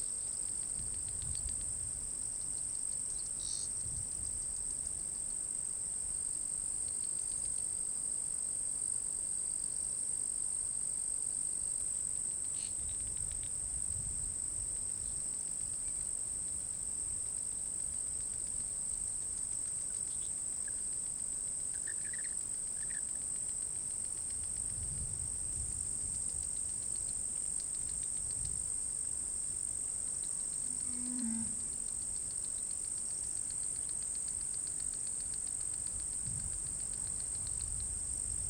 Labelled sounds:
Wren-like Rushbird (Phleocryptes melanops)